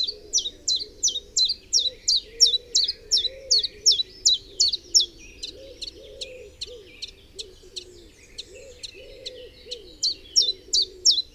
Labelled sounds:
Common Chiffchaff (Phylloscopus collybita)
- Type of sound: song